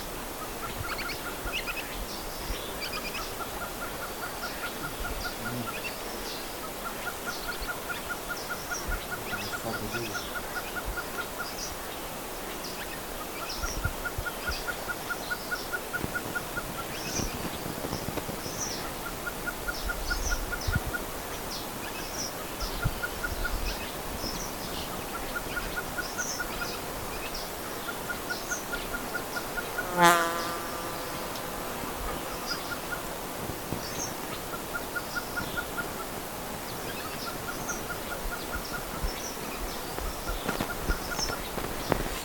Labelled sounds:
Utcubamba Tapaculo (Scytalopus intermedius)
- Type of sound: song
- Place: District of Leimebamba (near Chuquibamba), Chachapoyas Province, Amazonas, Peru
- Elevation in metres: 3300
- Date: 2022-07-01 08:30